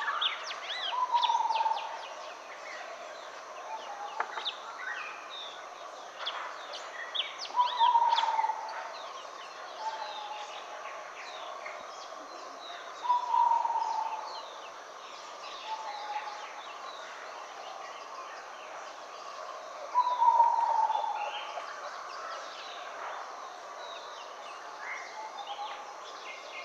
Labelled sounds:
Indian Scimitar Babbler (Pomatorhinus horsfieldii)
- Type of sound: song